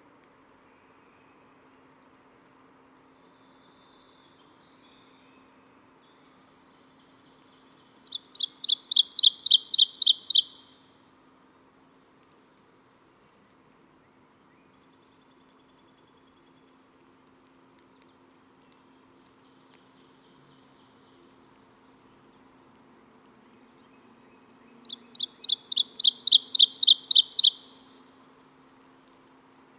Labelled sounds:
Ovenbird (Seiurus aurocapilla)
- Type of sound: song